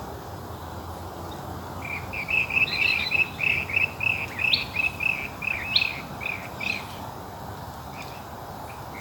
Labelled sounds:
Rainbow Bee-eater (Merops ornatus)
- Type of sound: call
- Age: adult
- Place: Chermside Hills Reserve (near Chermside West), Brisbane City, Queensland, Australia
- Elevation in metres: 50
- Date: 2020-09-13 10:37